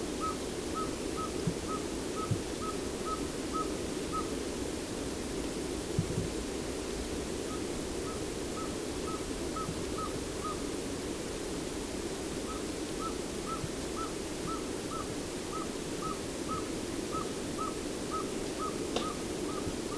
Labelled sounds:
Northern Saw-whet Owl (Aegolius acadicus)
- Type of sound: call